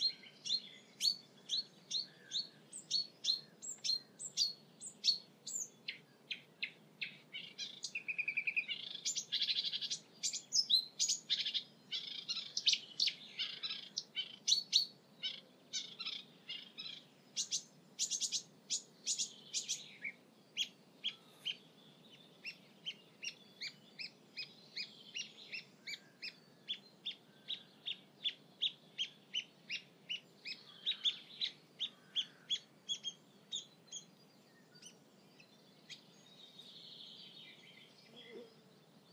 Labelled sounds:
Marsh Warbler (Acrocephalus palustris)
- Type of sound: song